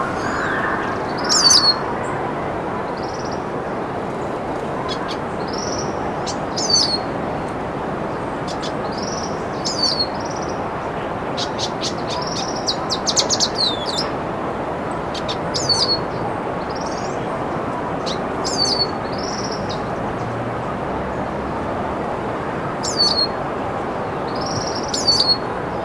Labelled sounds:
Lesser Goldfinch (Spinus psaltria)
- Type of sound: song
- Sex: male
- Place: Bogotá, Bogotá, Colombia
- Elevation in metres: 2500
- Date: 2016-03-31 09:00